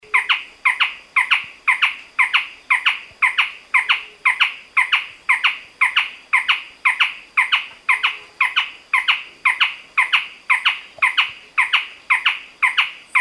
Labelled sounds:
Long-tailed Tapaculo (Scytalopus micropterus)
- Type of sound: song
- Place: RNA Reinita Cielo Azul, Colombia
- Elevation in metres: 1800
- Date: 2014-02-25